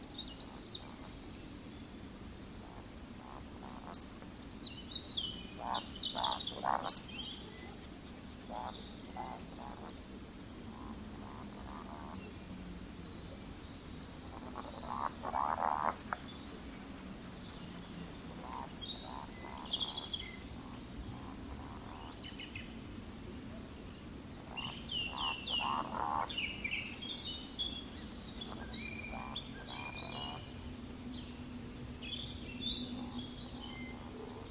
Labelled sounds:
Eurasian Woodcock (Scolopax rusticola)
- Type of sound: flight call
- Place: Raismes, Nord, Hauts-de-France, France
- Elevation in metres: 30
- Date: 2020-06-11 22:30